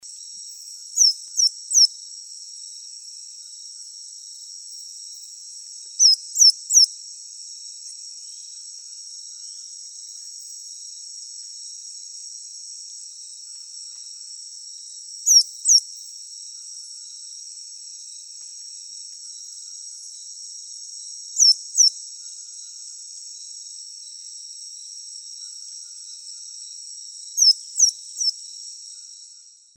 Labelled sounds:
Blue-backed Tanager (Cyanicterus cyanicterus)
- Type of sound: song
- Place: 10km southeast of Borba, AM, Brazil
- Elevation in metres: 40
- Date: 2004-08-11 17:24